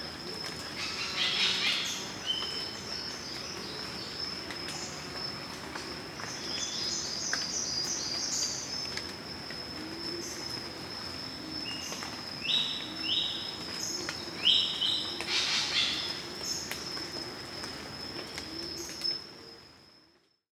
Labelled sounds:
Spangled Drongo (Dicrurus bracteatus)
- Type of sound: call